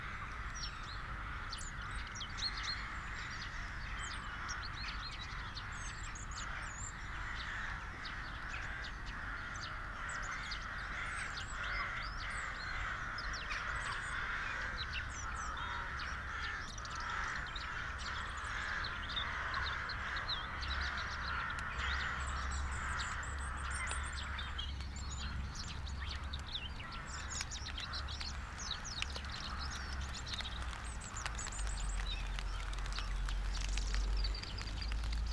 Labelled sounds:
Rook (Corvus frugilegus)
- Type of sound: call, flight call
- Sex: female, male
- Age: adult
- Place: Ryedale District, (near Helperthorpe), North Yorkshire, England, United Kingdom
- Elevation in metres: 80
- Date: 2020-01-19 08:32
- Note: Rook call ... Purple Ps to LS 14 ... not filtered ... background noise ... rain ... corvid flock on the move